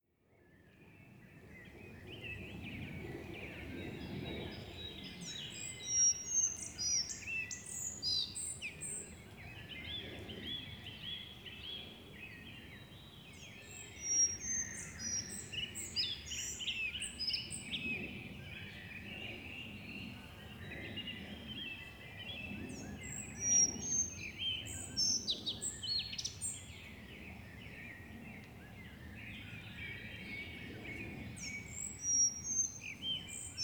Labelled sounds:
Collared Flycatcher (Ficedula albicollis)
- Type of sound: song
- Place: Naturpark Stromberg-Heuchelberg, Baden-Württemberg, Germany
- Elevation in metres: 280
- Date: 2018-05-12 18:47